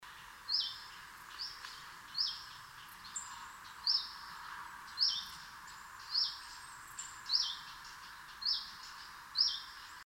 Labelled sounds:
Common Chiffchaff (Phylloscopus collybita)
- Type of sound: call
- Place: Meadow Nannhofen, Oberbayern, Bayern, Germany
- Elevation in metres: 550
- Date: 2017-08-27 09:00